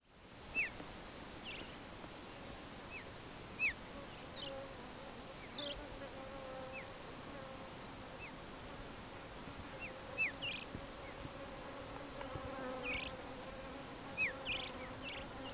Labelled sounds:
Desert Lark (Ammomanes deserti)
- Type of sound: call
- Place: Guetar, Gafsa, Tunisia
- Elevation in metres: 190
- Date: 2016-02-19 10:05